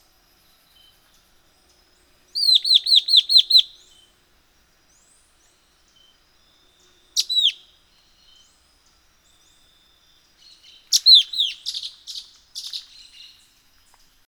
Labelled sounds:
Spot-winged Antbird (Myrmelastes leucostigma)
- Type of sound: call